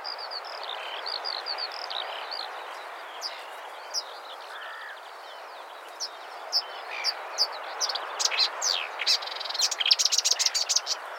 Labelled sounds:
Marsh Warbler (Acrocephalus palustris)
- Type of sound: song